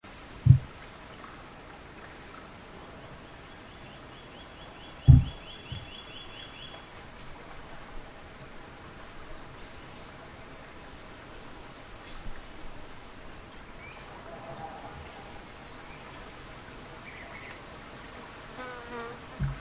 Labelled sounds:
Scrub Greenlet (Hylophilus flavipes)
- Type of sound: song
- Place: Puerto Lopez, Rio Humea (meta), Colombia
- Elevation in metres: 100
- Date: 2010-10-12 08:33